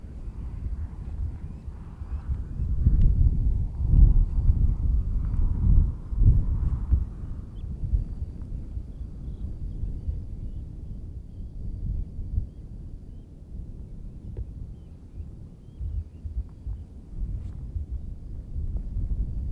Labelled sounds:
Baird's Sandpiper (Calidris bairdii)
- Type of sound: call
- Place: Sunburst, Toole County, Montana, United States
- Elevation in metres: 1100
- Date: 2016-08-21 15:07